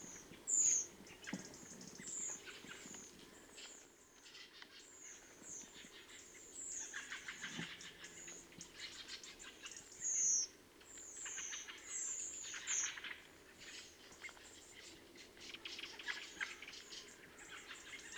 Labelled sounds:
Fieldfare (Turdus pilaris)
- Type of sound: flight call
- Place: Armorique Natural Regional Park (near Ouessant), Finistère, Bretagne, France
- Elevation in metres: 30
- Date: 2018-11-02 09:00